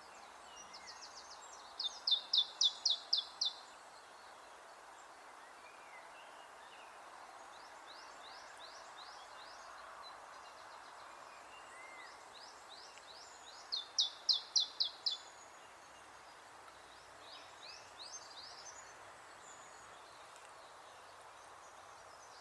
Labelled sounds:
Iberian Chiffchaff (Phylloscopus ibericus)
- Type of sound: song